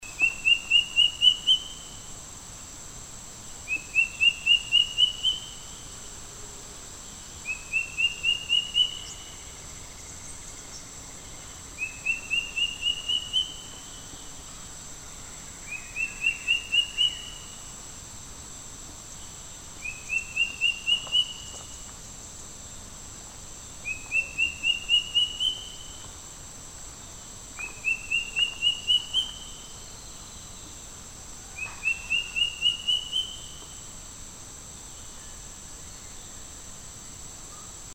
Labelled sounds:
Square-tailed Drongo-Cuckoo (Surniculus lugubris)
- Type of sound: song
- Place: Rainforest Discovery Center, Sepilok, Sabah, Borneo, Malaysia
- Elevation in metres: 20
- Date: 2009-03-02 16:15
- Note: Singing in canopy of large tree in open secondary forest